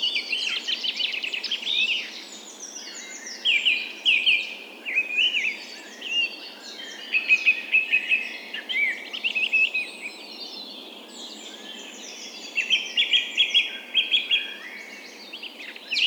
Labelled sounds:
Song Thrush (Turdus philomelos)
- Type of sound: song